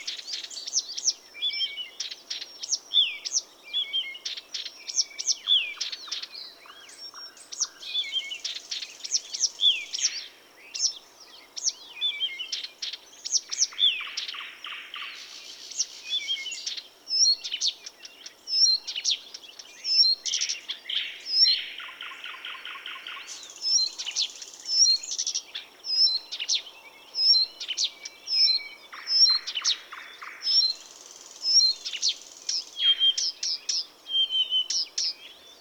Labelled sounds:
Blyth's Reed Warbler (Acrocephalus dumetorum)